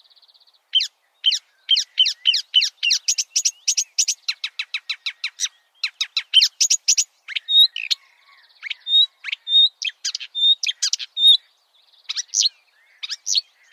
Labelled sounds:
Marsh Warbler (Acrocephalus palustris)
- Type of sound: song